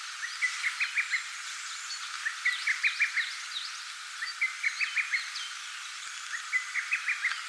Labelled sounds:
Lesser Cuckoo (Cuculus poliocephalus)
- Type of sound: song
- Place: Narkanda, Shimla, Himachal Pradesh, India
- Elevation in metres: 2700
- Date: 2014-06-28 09:00